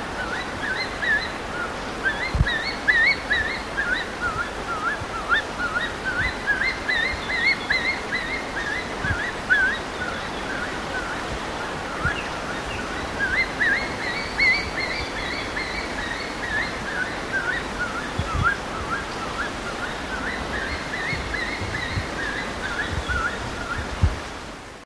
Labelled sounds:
Crowned Eagle (Stephanoaetus coronatus)
- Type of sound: song